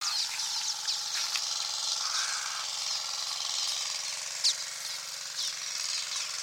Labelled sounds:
Common Waxbill (Estrilda astrild)
- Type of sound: call, flight call
- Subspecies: jagoensis
- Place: Barragem de Poilão, Santiago, Cape Verde
- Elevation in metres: 110
- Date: 2019-01-19 11:30